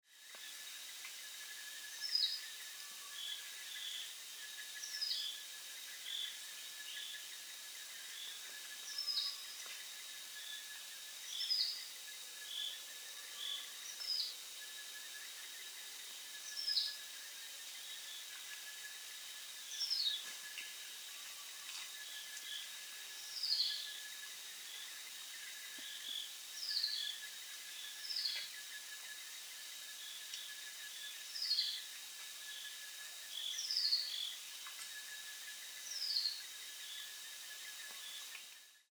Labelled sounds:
Blue-throated Brown Sunbird (Cyanomitra cyanolaema)
- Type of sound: song
- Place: Kanyanchu, Kibale Forest, Uganda
- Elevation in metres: 1400
- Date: 2015-03-05 06:39